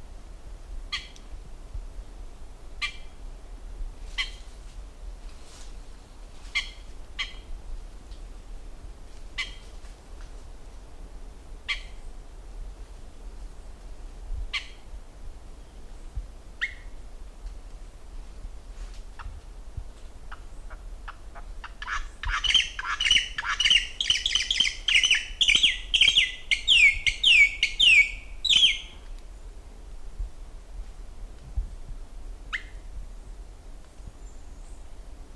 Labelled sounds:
Colombian Mountain Grackle (Macroagelaius subalaris)